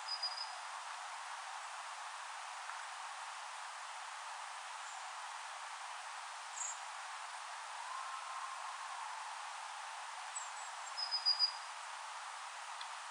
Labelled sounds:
Eurasian Blue Tit (Cyanistes caeruleus)
- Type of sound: call